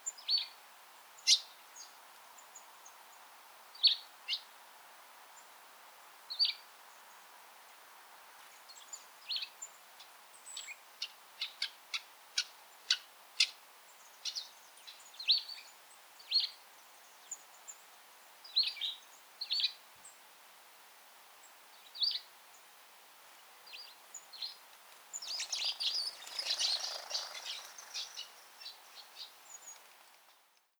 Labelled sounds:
Eurasian Tree Sparrow (Passer montanus)
- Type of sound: call